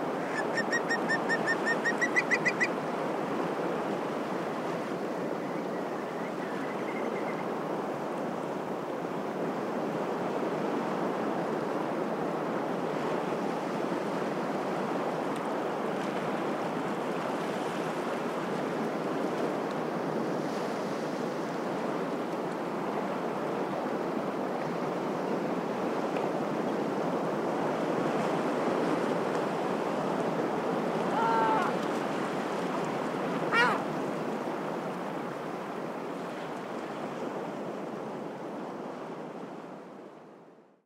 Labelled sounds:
Heermann's Gull (Larus heermanni)
- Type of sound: call